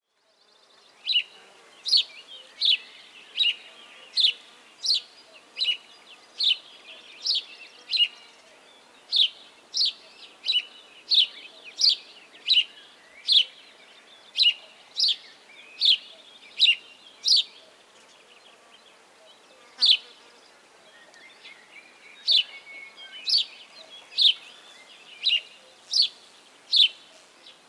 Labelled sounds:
Italian Sparrow (Passer italiae)
- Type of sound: song
- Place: Les Ferres, Alpes-Maritimes, Provence-Alpes-Côte d'Azur, France
- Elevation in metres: 550
- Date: 2015-05-08 15:00